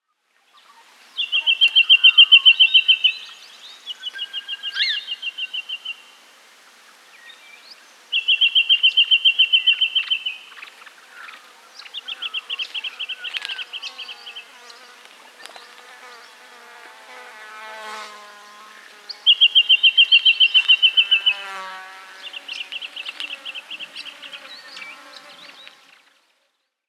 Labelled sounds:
Jacky Winter (Microeca fascinans)
- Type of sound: song
- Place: Gluepot, South Australia, Australia
- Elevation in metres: 70
- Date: 2016-09-01 09:00